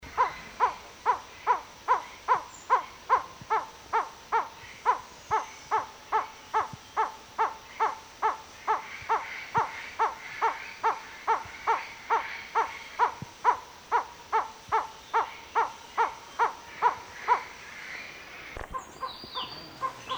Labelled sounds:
Slaty-tailed Trogon (Trogon massena)
- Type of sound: song
- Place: Las Milpas, Orange Walk Dist., Belize
- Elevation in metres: 100
- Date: 1994-02-21